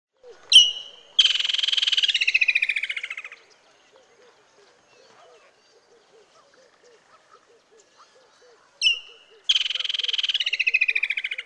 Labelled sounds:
Woodland Kingfisher (Halcyon senegalensis)
- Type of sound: song
- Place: Okavango river area, Rundu, Namibia
- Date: 2016-11-17 7:00